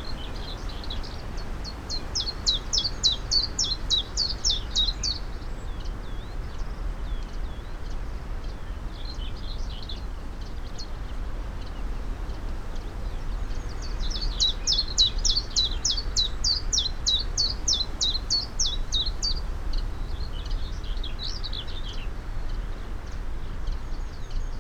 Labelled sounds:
Common Chiffchaff (Phylloscopus collybita)